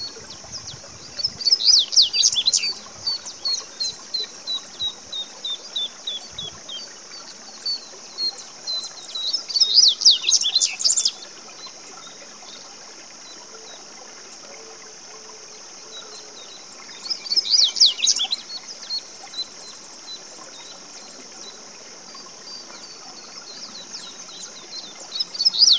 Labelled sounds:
Double-collared Seedeater (Sporophila caerulescens)
- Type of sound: song
- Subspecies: caerulescens
- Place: Capão Alto, Santa Catarina, Brazil
- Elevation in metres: 1000
- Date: 2019-01-31 08:00